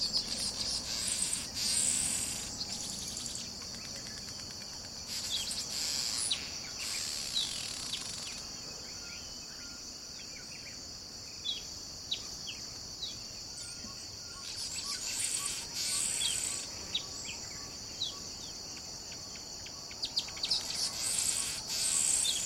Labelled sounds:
Southern Masked Weaver (Ploceus velatus)
- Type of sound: song
- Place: Lusaka East Forest Reserve, Zambia
- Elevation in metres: 1300
- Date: 2014-12-24 08:00